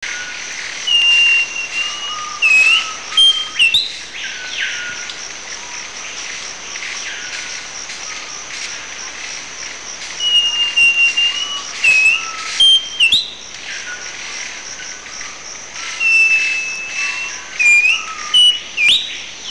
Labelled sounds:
Brown-winged Schiffornis (Schiffornis turdina)
- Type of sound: song
- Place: Sudadero, N of Puerto Maldonado (Madre de Dios), Peru
- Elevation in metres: 250
- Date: 2008-07-20 11:00